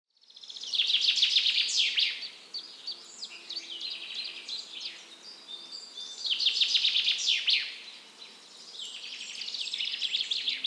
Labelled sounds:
Common Chaffinch (Fringilla coelebs)
- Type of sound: song
- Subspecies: transcaspia
- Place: Darkesh, Maneh Va Samalqan, North Khorasan Province, Iran
- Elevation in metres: 1600
- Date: 2022-04-30 10:45